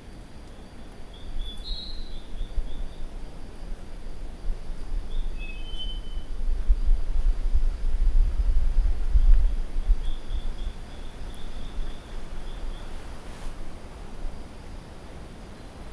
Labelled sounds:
Varied Solitaire (Myadestes coloratus)
- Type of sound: song